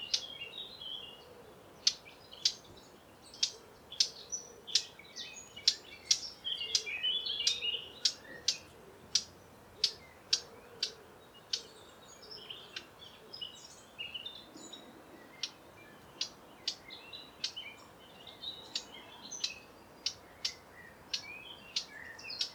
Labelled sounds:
Eurasian Blackcap (Sylvia atricapilla)